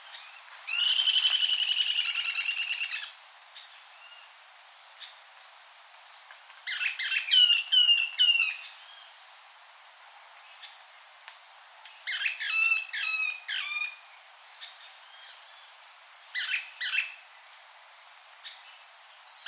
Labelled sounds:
Short-crested Flycatcher (Myiarchus ferox)
- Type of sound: song
- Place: Reserva Ecológica de Guapi Açu (REGUA), RJ, Brazil
- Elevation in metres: 30
- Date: 2015-11-21 18:30